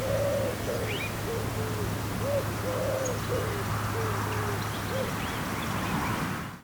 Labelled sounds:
Common Wood Pigeon (Columba palumbus)
- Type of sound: song
- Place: Conceição de Tavira, Tavira, Faro, Portugal
- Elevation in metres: 70
- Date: 2019-12-31 16:54